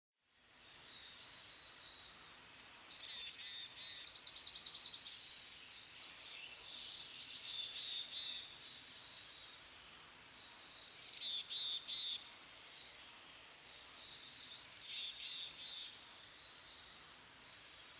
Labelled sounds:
Brown Creeper (Certhia americana)
- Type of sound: song
- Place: Ellis Rd, Amador County, California, United States
- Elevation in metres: 1900
- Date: 2022-05-20 05:41